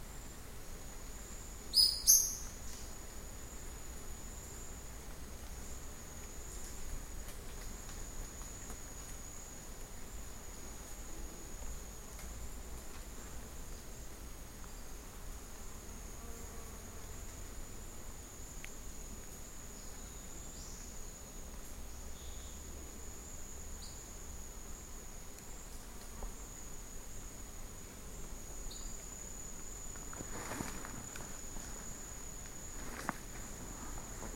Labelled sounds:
Yellow-olive Flatbill (Tolmomyias sulphurescens)
- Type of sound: song
- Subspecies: mixtus
- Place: Viseu, Viseu, Pará, Brazil
- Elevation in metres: 50
- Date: 2014-12-10 08:30
- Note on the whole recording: in undisturbed primary forest